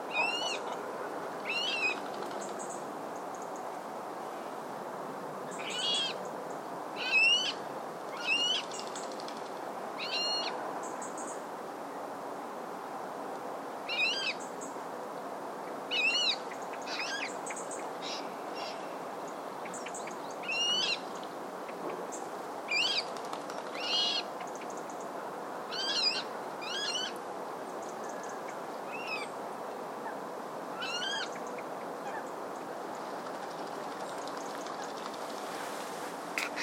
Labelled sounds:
Water Rail (Rallus aquaticus)
- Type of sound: call
- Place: Harelbeke, West Flanders, Flanders, Belgium
- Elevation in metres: 10
- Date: 2014-11-16 14:00